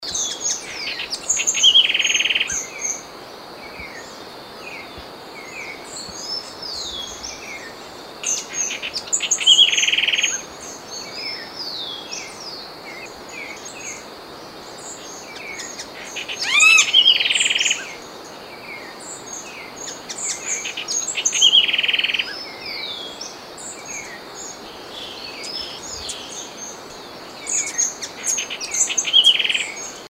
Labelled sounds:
House Wren (Troglodytes aedon)
- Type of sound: song
- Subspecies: intermedius
- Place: El Pelicano Lodge, Perez Zeledon, Costa Rica
- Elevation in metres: 1200
- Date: 2012-07-07